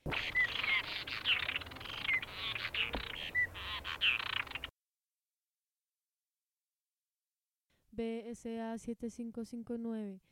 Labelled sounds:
Apolinar's Wren (Cistothorus apolinari)
- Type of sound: dueto
- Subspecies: apolinari
- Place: Humedal de Tibanica, Bosa, Bogotá D.C., Colombia
- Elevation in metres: 2546
- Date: 2000-06-01